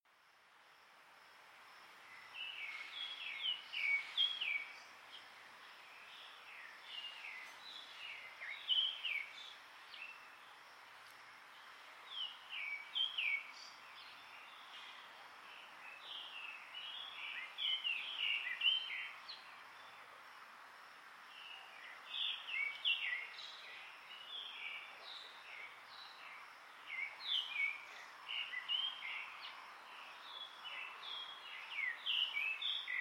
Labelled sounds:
Abyssinian Thrush (Turdus abyssinicus)
- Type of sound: song
- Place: Westlands, Nairobi, Kenya
- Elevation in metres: 1700
- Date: 2015-03-27 06:00
- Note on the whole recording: Several birds singing at dawn, in hotel garden